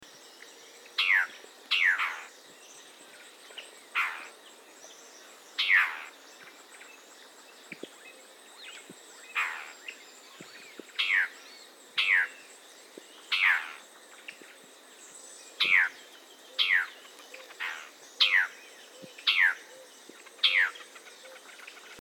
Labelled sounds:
Riparian Antbird (Cercomacroides fuscicauda)
- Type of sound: call
- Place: C. P. Limón, Bellavista, San Martin, Peru
- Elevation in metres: 280
- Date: 2013-09-19 15:09
- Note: Volume slightly increased